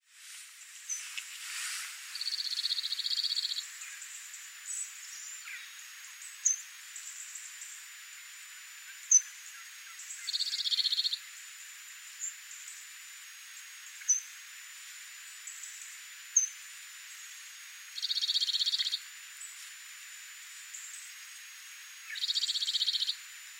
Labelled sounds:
Cirl Bunting (Emberiza cirlus)
- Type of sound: song
- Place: Rethimno, Crete, Crete Region, Greece
- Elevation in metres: 500
- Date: 2018-11-24 08:57